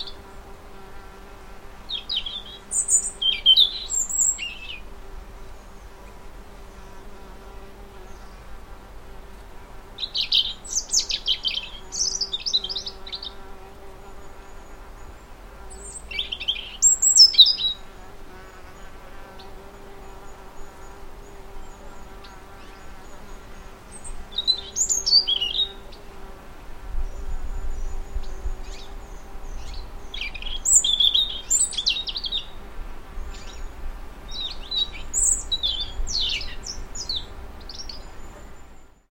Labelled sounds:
European Robin (Erithacus rubecula)